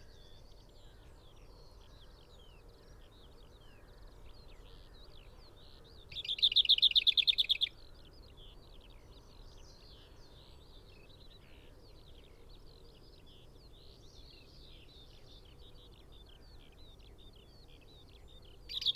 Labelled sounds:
Lesser Whitethroat (Curruca curruca)
- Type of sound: song